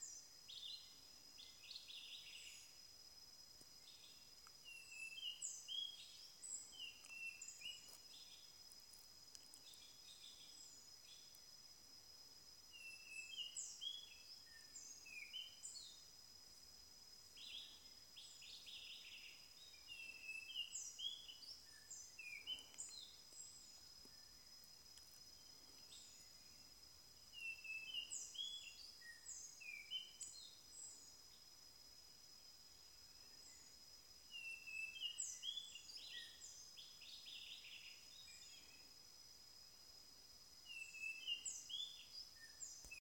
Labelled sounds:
Orange Ground Thrush (Geokichla gurneyi)
- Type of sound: call